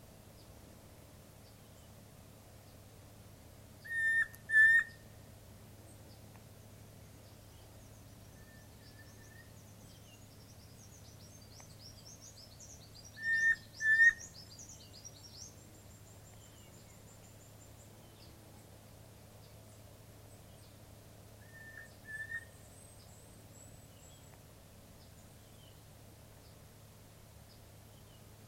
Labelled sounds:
Rufous-faced Antpitta (Grallaria erythrotis)
- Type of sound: song